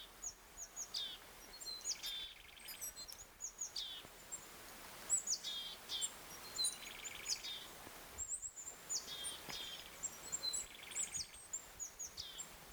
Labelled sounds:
Willow Tit (Poecile montanus)
- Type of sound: call, courtship song
- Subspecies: montanus
- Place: Visperterminen, Visp, Valais, Switzerland
- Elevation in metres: 1600
- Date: 2014-08-04 07:30